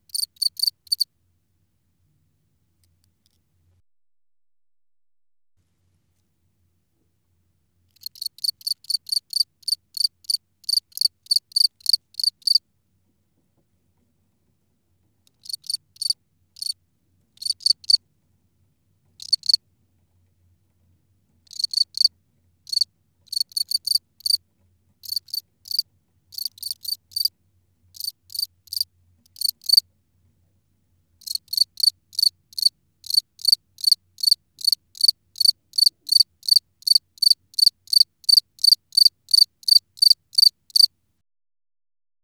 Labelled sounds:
Field Cricket (Gryllus campestris)
- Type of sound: courtship song